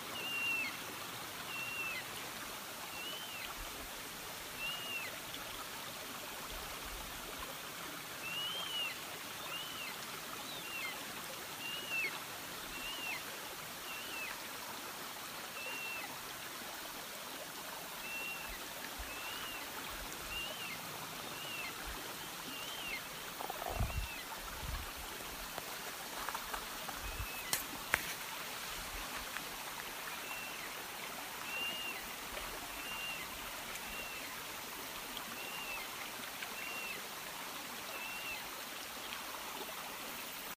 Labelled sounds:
Ferruginous Hawk (Buteo regalis)